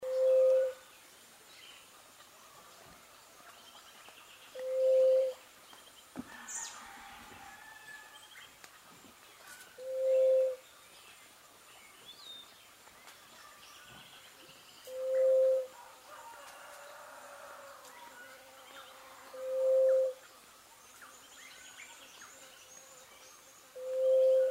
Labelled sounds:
Grey-fronted Dove (Leptotila rufaxilla)
- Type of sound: song
- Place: Finca San Jorge, Morelia/Caquetá, Colombia
- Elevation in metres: 240
- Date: 2021-02-23 09:30